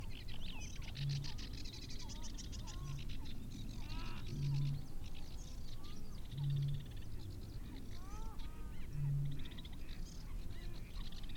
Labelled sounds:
Eurasian Bittern (Botaurus stellaris)
- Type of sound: song
- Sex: male
- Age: adult
- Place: Arrondissement de Saint-Nazaire (near Saint-Joachim), Loire-Atlantique, Pays de la Loire, France
- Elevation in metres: 0
- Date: 2023-04-16 20:28